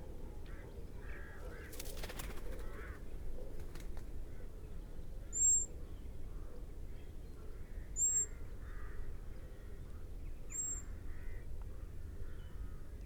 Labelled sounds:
Common Blackbird (Turdus merula)
- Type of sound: call